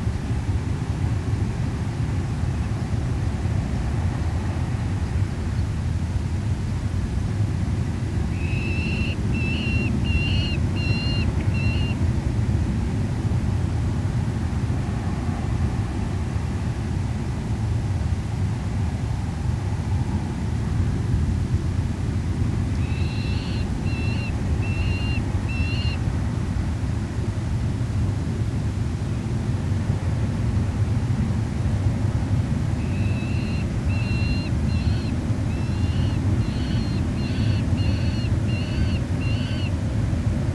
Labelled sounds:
Peregrine Falcon (Falco peregrinus)
- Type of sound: flight call